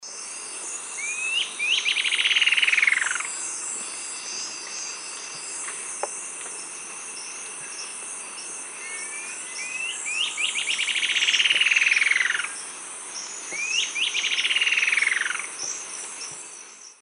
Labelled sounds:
Bluish-slate Antshrike (Thamnomanes schistogynus)
- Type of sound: song
- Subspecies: schistogynus
- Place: Reserva Extrativista Alto Juruá. Lago Ceará, Brazil
- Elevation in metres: 225
- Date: 1999-09-23 11:10
- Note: Transitional forest